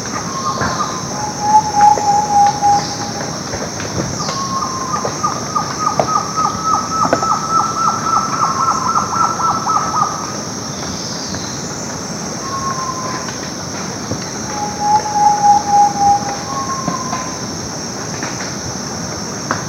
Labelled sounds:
Thrush-like Antpitta (Myrmothera campanisona)
- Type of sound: song